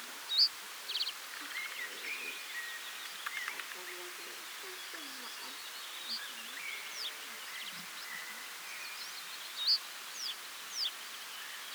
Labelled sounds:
Common Reed Bunting (Emberiza schoeniclus)
- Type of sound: song